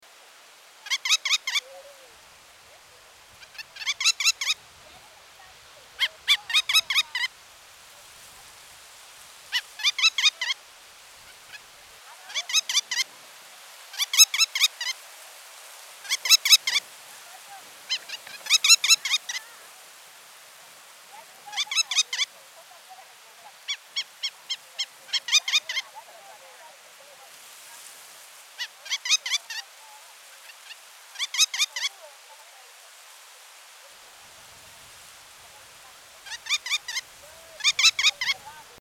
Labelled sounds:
African Wattled Lapwing (Vanellus senegallus)
- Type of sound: call
- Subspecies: lateralis
- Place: Kilombero, Morogoro Region, Tanzania
- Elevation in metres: 240
- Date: 2017-10-10 08:45